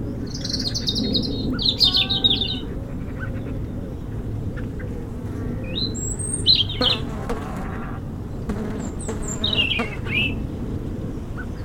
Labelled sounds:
European Robin (Erithacus rubecula)